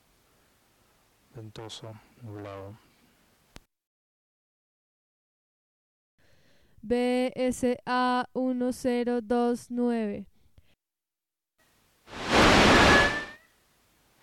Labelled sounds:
Black-billed Mountain Toucan (Andigena nigrirostris)
- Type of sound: song